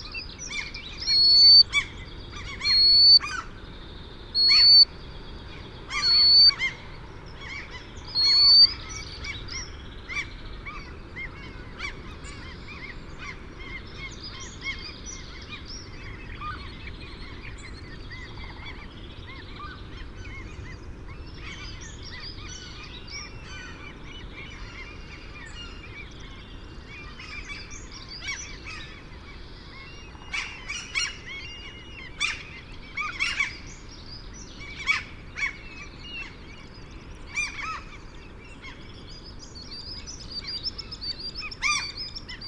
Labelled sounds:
Common Sandpiper (Actitis hypoleucos)